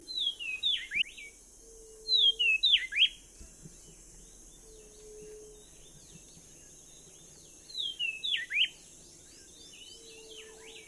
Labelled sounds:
Spot-breasted Wren (Pheugopedius maculipectus)
- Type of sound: song
- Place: Ixhuatlan del Sureste, Veracruz, Mexico
- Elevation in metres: 30
- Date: 2016-06-02 10:00